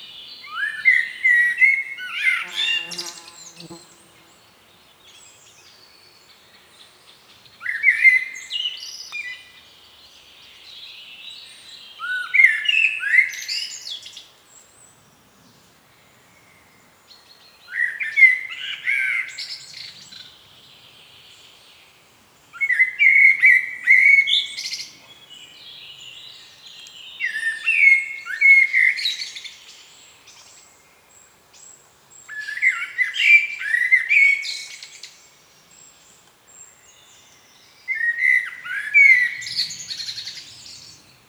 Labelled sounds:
Common Blackbird (Turdus merula)
- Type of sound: song